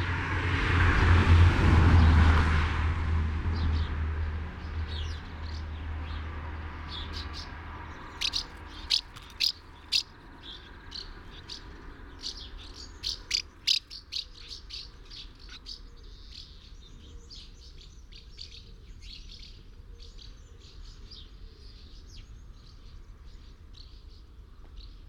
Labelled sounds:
Common House Martin (Delichon urbicum)